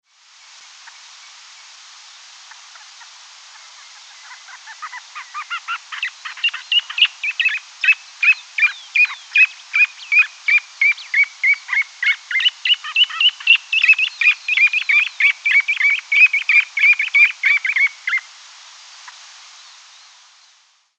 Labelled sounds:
White-throated Cacholote (Pseudoseisura gutturalis)
- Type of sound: song
- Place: Puerto Madryn, Chubut, Argentina
- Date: 2003-11-29